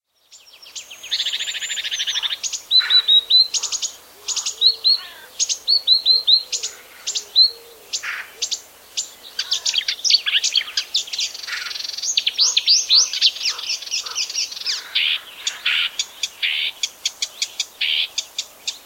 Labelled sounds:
Marsh Warbler (Acrocephalus palustris)
- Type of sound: song
- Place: Hiu, Uusikaupunki, Southwest Finland, Finland
- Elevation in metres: 0
- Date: 2009-06-30 07:00